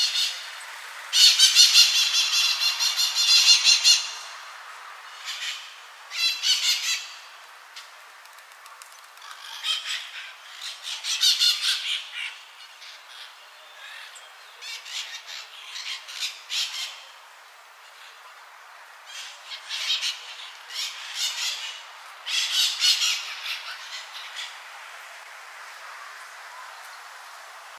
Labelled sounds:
White-eyed Parakeet (Psittacara leucophthalmus)
- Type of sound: Courtship Call